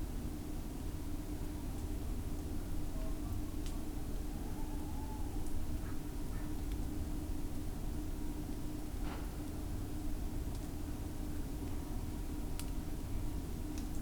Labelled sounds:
Tawny Owl (Strix aluco)
- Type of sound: call